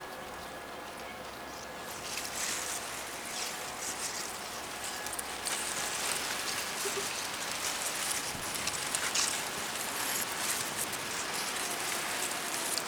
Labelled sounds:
African mole cricket (Gryllotalpa africana)
- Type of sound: calling song
- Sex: male
- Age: adult
- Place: (Extremadura - Cáceres); 2 km W of Miajadas, 2016-07-01 loc 1, Spain
- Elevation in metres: 285
- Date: 2016-07-01 13:26